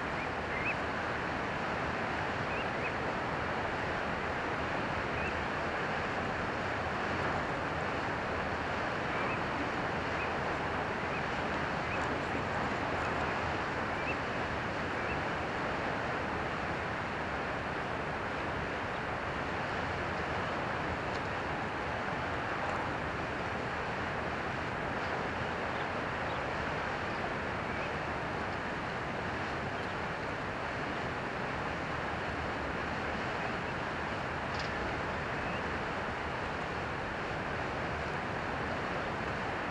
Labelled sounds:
Common Ringed Plover (Charadrius hiaticula)
- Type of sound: nocturnal flight call